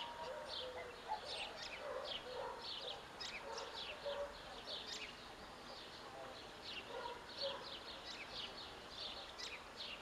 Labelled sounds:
Eurasian Tree Sparrow (Passer montanus)